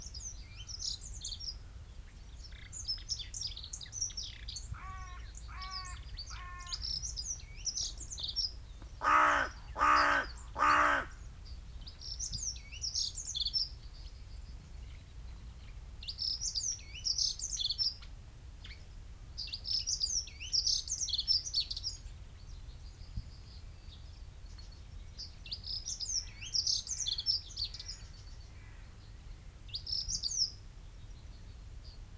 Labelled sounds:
Dunnock (Prunella modularis)
- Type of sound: song
- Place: Ryedale District (near West Lutton), North Yorkshire, England, United Kingdom
- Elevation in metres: 100
- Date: 2016-03-11 06:52
- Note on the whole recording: Dunnock song ... not filtered ... open lavalier mics clipped to hedge ... background noise ... time edited